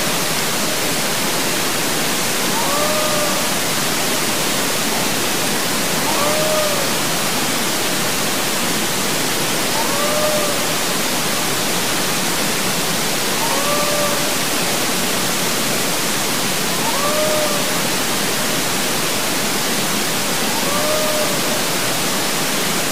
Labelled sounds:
Black-throated Loon (Gavia arctica)